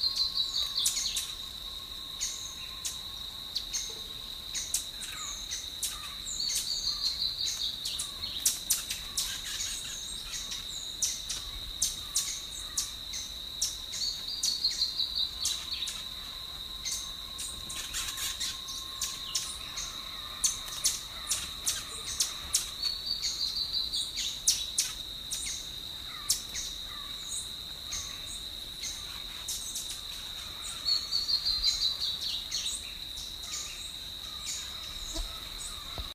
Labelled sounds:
Ruby-crowned Tanager (Tachyphonus coronatus)
- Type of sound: call
- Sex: female, male
- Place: Parque Provincial Cruce Caballero, San Pedro, Misiones, Argentina
- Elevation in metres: 650
- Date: 2016-12-15 14:30
- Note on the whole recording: About 20ft away in understory of Araucaria forest. 2 pairs chasing each other around, possible territorial dispute. Amplified with Audacity